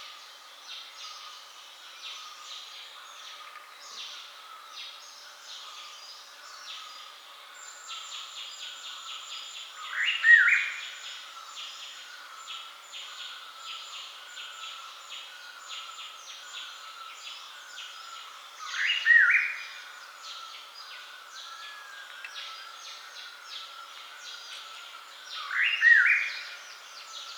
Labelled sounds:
Silver-eared Laughingthrush (Trochalopteron melanostigma)
- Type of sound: song